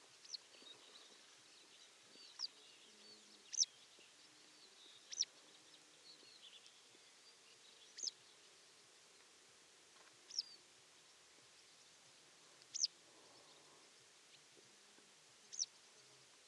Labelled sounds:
Citrine Wagtail (Motacilla citreola)
- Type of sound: flight call
- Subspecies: citreola
- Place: Zavkhan, Uvs, Mongolia
- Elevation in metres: 1100
- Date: 2022-09-05 18:30